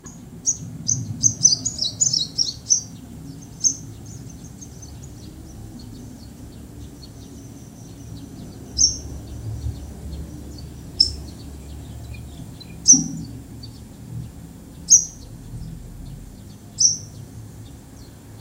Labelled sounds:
Olive-backed Sunbird (Cinnyris jugularis)
- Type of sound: call
- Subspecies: ornatus
- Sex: female, male
- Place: Stapok area of Batu Kawa, Bahagian Kuching, Sarawak, Malaysia
- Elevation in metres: 20
- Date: 2018-10-20 16:51
- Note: A pair was foraging in a small shrub, mostly it was the female which kept calling with a bit from the male as well. The female was seen first, the male was later seen upon a closer look, maybe 2.5 meters away. Thus confirmed that it was an olive-backed sunbird (Cinnyris jugularis)